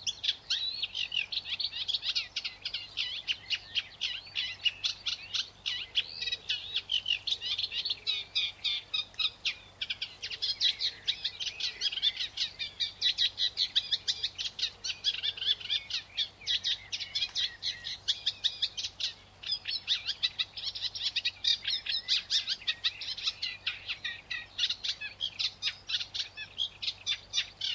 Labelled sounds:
Eurasian Reed Warbler (Acrocephalus scirpaceus)
- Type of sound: song